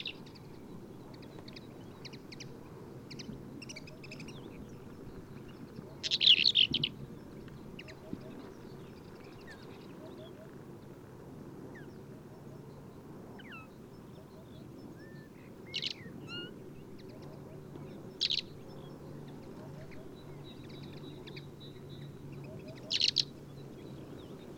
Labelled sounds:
Western Black-eared Wheatear (Oenanthe hispanica)
- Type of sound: song